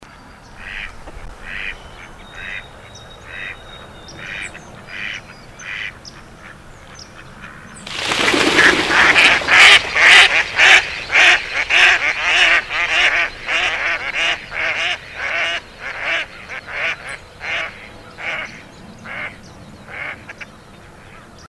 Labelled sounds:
American Black Duck (Anas rubripes)
- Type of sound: call, flight call
- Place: Kyker Bottoms Wildlife Refuge, Maryville, Tennessee, United States
- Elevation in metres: 200
- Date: 2011-11-02
- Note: 11 Black Ducks mixed in with six Mallards